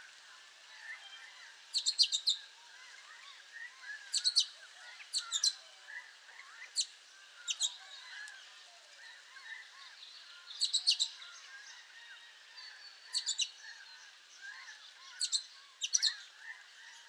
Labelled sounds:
House Finch (Haemorhous mexicanus)
- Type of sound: call